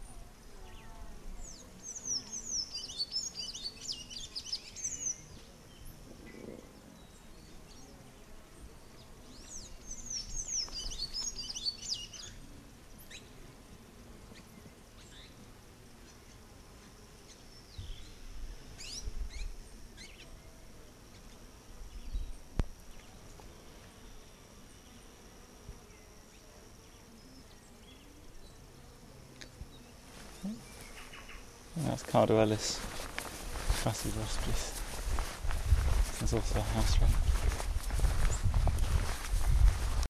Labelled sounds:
Sayaca Tanager (Thraupis sayaca)
- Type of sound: song